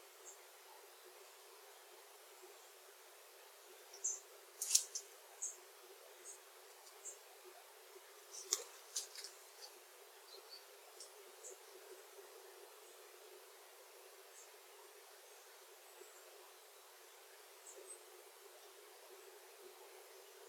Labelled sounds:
Long-tailed Tit (Aegithalos caudatus)